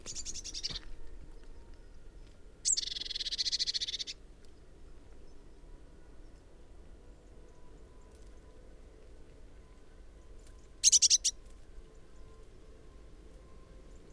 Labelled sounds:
Eurasian Blue Tit (Cyanistes caeruleus)
- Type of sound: call
- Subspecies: obscurus
- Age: adult
- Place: Ryedale District, (near West Lutton), North Yorkshire, England, United Kingdom
- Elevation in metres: 90
- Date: 2020-09-20 07:38
- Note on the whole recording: Blue tit call ... dpa 4060s in parabolic to MixPre3 ... not edited ... background noise ... rain on parabolic